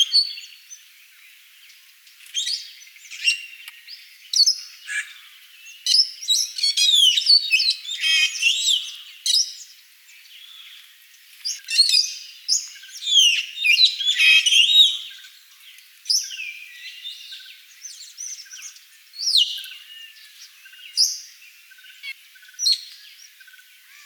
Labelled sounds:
Yellow-fronted Parrot (Poicephalus flavifrons)
- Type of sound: call